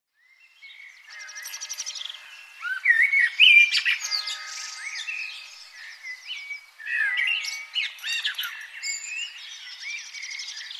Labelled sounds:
Common Blackbird (Turdus merula)
- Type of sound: song
- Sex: male
- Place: Laarne, East Flanders, Flemish Region, Belgium
- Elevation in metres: 0
- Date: 2012-04-24 17:00